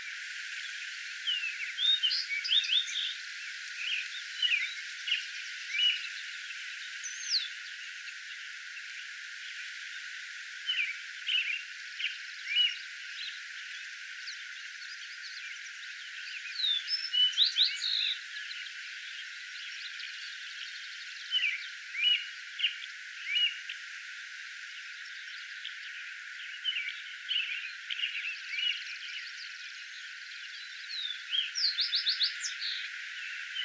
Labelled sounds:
Slate-colored Fox Sparrow (Passerella schistacea)
- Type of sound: song
- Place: Hinsdale County, Colorado, United States
- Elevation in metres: 2400
- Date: 2005-06-26 10:30